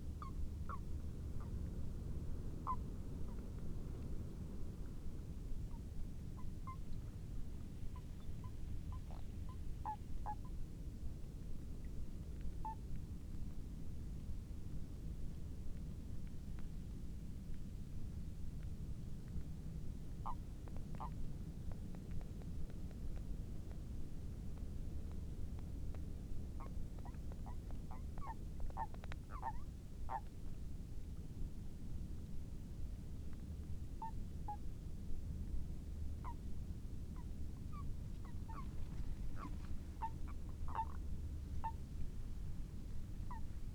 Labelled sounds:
Common Toad (Bufo bufo)
- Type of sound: advertisement call